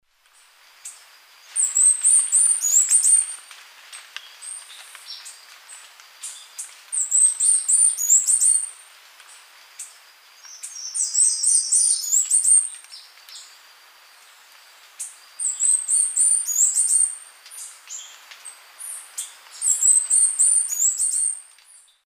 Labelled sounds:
Chestnut-capped Brushfinch (Arremon brunneinucha)
- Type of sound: alarm call, song
- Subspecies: frontalis
- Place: Pichincha: Mindo area, Ecuador
- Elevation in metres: 1400